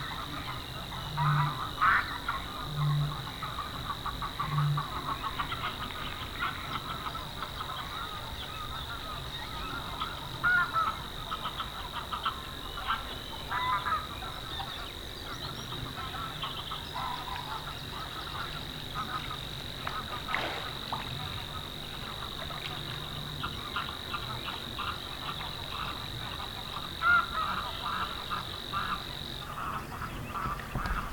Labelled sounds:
Savi's Warbler (Locustella luscinioides)
- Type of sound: song